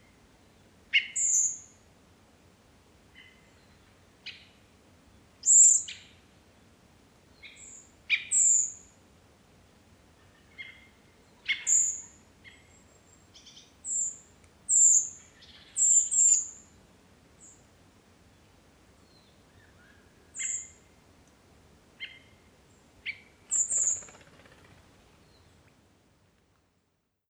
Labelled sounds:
Redwing (Turdus iliacus)